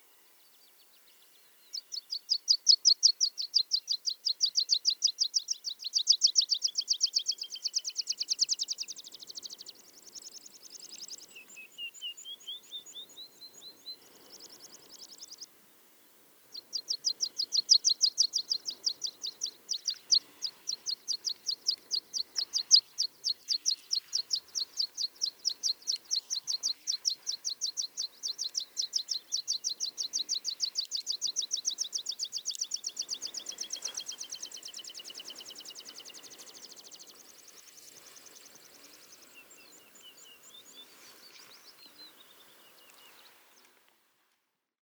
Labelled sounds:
Meadow Pipit (Anthus pratensis)
- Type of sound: song